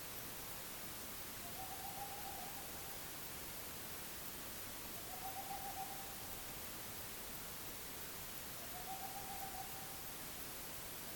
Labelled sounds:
Boreal Owl (Aegolius funereus)